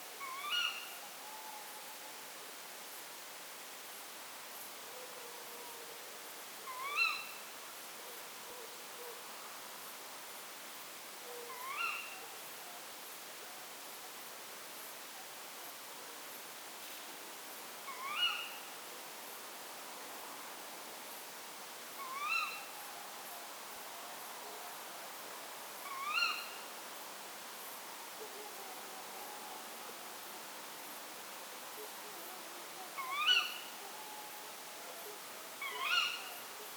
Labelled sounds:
Tawny Owl (Strix aluco)
- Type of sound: call
- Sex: male
- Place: Paslières, Puy-de-Dôme, Auvergne-Rhône-Alpes, France
- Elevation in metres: 400
- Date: 2019-08-13 23:30
- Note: Bird calling from a copse of mixed deciduous trees, not very far from a house. Background noises: dogs howling Distance: +15m Equipment: Tascam DR-100mkIII + Sennheiser ME66/K6 + Rycote Super Softie Edits: -6dB high-pass filter at 800Hz